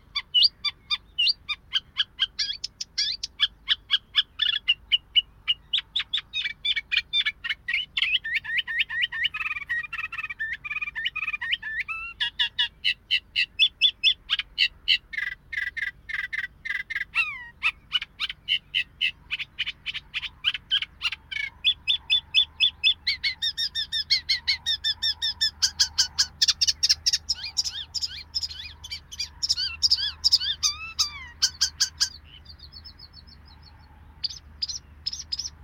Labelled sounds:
Eurasian Reed Warbler (Acrocephalus scirpaceus)
- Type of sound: song